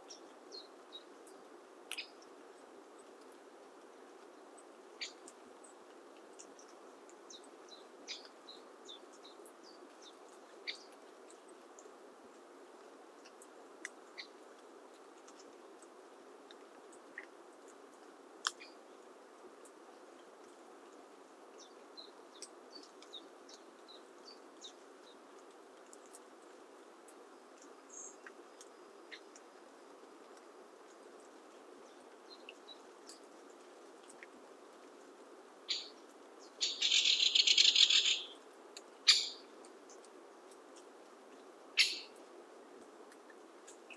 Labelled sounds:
Great Spotted Woodpecker (Dendrocopos major)
- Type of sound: alarm call